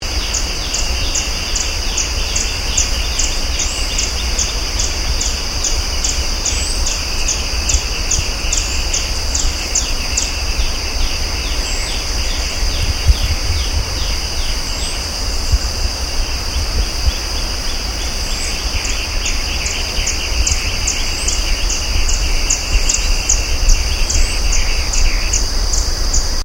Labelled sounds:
Javan Sunbird (Aethopyga mystacalis)
- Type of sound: song
- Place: Gunung Halimun National Park, Java, Indonesia
- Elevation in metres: 1000
- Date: 1986-08-03 10:20